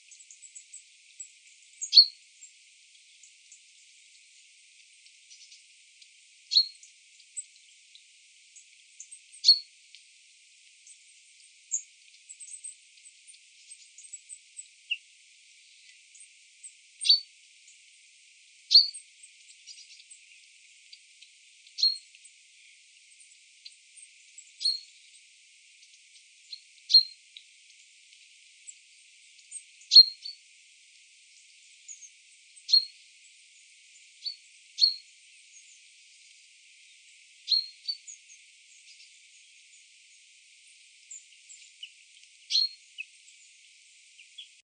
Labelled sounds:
Common Chaffinch (Fringilla coelebs)
- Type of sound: call